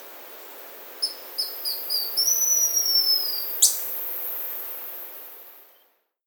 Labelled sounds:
Red-capped Manakin (Ceratopipra mentalis)
- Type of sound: song
- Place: Fort San Lorenzo, Colon, Panama
- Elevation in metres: 10
- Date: 2019-01-28 10:30